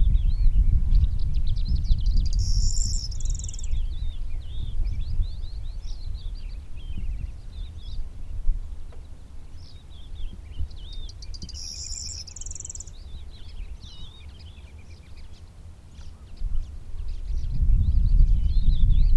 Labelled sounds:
Corn Bunting (Emberiza calandra)
- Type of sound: song